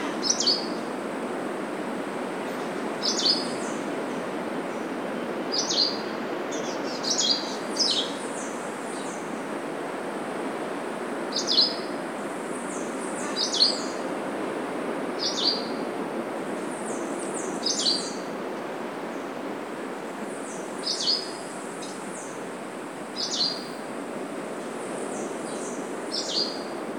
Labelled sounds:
Lesser Greenlet (Pachysylvia decurtata)
- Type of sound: song
- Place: Boca del Drago, Isla Colon, Bocas del Toro, Panama
- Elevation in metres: 10
- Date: 2020-03-02 11:00
- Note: Bird foraging behind the house in forest